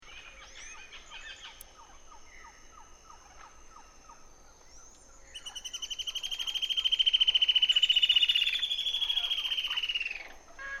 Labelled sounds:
White-browed Antbird (Myrmoborus leucophrys)
- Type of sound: song
- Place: Foengoe Island, Coppename River, Suriname
- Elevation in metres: 30
- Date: 2014-03-03 07:00